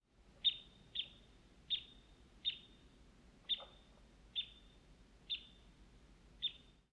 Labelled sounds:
Parrot Crossbill (Loxia pytyopsittacus)
- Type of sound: flight call
- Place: Vindeln, Vindeln Municipality, Västerbottens län, Sweden
- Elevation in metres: 170
- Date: 2019-04-01 08:00